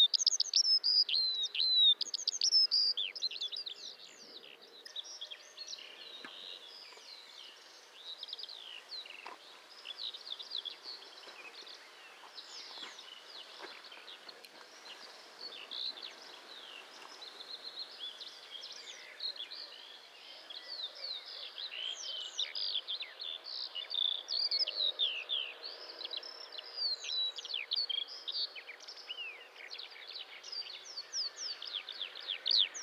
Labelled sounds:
Eurasian Skylark (Alauda arvensis)
- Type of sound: song